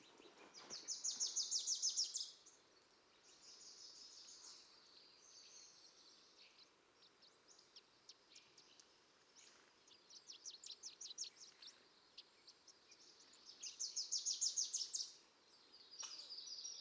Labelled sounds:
Wilson's Warbler (Cardellina pusilla)
- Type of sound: song
- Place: John Prince Research Forest, Canada
- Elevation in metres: 750
- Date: 2022-05-17 06:00